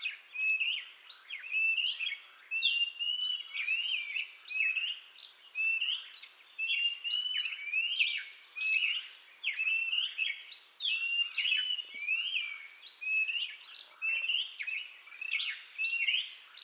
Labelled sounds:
Greater Pewee (Contopus pertinax)
- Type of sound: dawn song